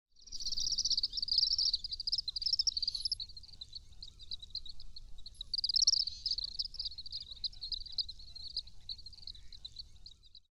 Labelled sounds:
Little Stint (Calidris minuta)
- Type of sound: flight call
- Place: Salines de Sant Antoni, Delta de l'Ebre, Spain
- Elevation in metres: 0
- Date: 2023-03-23 19:00